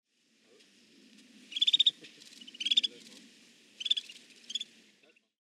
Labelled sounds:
Snow Bunting (Plectrophenax nivalis)
- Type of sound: alarm call, flight call
- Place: Oudeschild, Texel, Noord-Holland, Netherlands
- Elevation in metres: 0
- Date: 2020-10-10 16:30